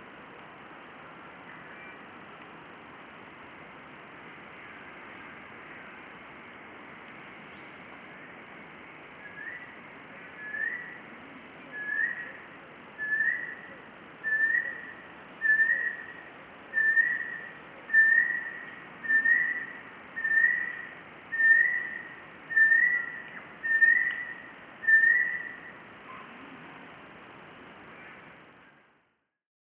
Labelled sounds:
Dwarf Koel (Microdynamis parva)
- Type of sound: song